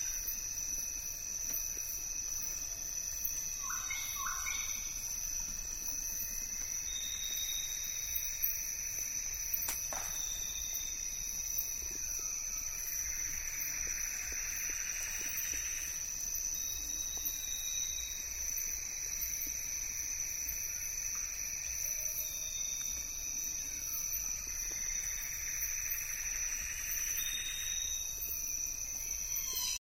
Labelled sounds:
Common Paradise Kingfisher (Tanysiptera galatea)
- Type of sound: song